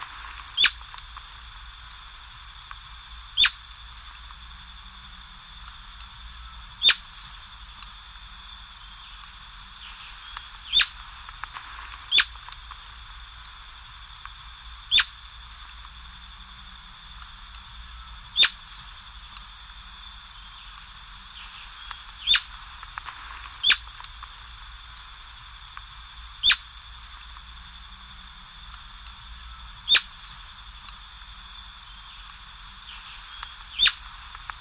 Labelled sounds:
Atlantic Royal Flycatcher (Onychorhynchus swainsoni)
- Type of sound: call
- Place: Adrianópolis, Parana, Brazil
- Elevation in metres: 300
- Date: 2013-05-10 10:00